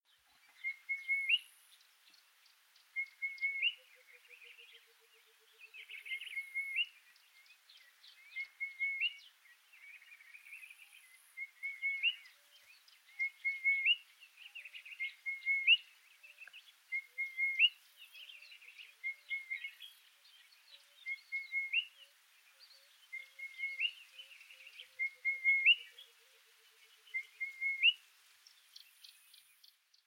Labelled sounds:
Orange-breasted Bushshrike (Chlorophoneus sulfureopectus)
- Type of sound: song
- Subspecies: sulfureopectus
- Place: Plateau NE of Coyah, Guinea
- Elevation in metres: 260
- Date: 2016-09-03 13:00